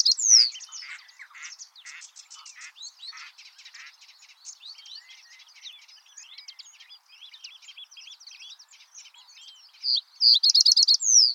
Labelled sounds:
Common Reed Bunting (Emberiza schoeniclus)
- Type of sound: song